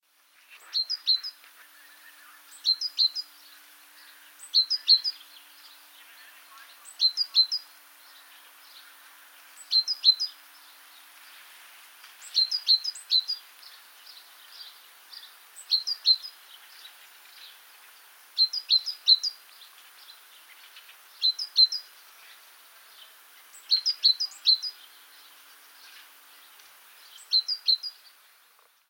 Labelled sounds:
Great Tit (Parus major)
- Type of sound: song, subsong
- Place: Eriskircher Ried Friedrichshafen, Germany
- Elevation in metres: 400
- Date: 2015-02-21 12:30